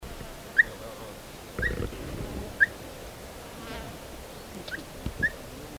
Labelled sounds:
Least Nighthawk (Chordeiles pusillus)
- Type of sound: call
- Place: Ciudad Pérdida/ Puerto Santander, Amazonas, Colombia
- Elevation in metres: 320
- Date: 2022-02-17 12:00
- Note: vocalizacion generada por perturbacion accidental